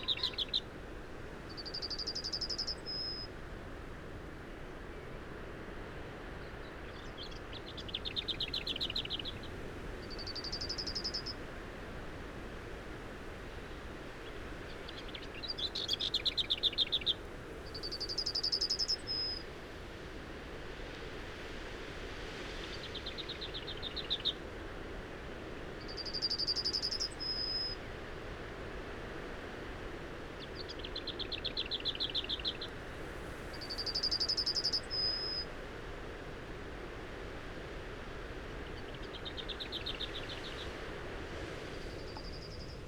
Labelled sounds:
Lesser Whitethroat (Curruca curruca)
- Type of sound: song